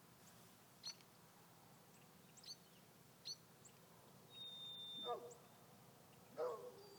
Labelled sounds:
Harris's Sparrow (Zonotrichia querula)
- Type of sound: alarm call, song
- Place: 9 Robinson Rd, Caddo Parish, Louisiana, United States
- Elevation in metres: 50
- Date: 2012-12-06 16:30
- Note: Lone adult male perched along weedy fence-row, then small shrubby tree. Wintering. Habitat open agricultural. Same as XC209846